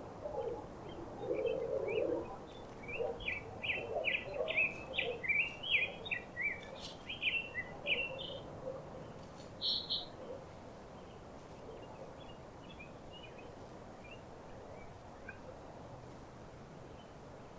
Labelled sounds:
Black-headed Grosbeak (Pheucticus melanocephalus)
- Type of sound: song